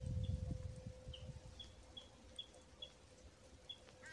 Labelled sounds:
Water Rail (Rallus aquaticus)
- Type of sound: call
- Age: adult
- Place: Vardarac, Općina Bilje, Osječko-baranjska županija, Croatia
- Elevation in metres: 80
- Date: 2021-03-04 09:51
- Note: calling from a reed bed